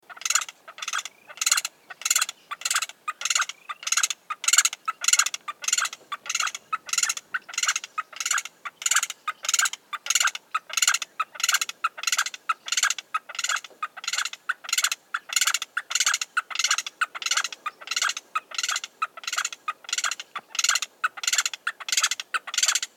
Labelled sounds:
Usambiro Barbet (Trachyphonus usambiro)
- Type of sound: song
- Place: Ndutu Safari Lodge, Ngorongoro, Arusha Region, Tanzania
- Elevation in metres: 1600
- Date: 2017-11-05 07:47
- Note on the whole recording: "Usambiro Barbet" Same (pair) as on XC429969. Dried out river a couple of miles from the lodge with dense vegetation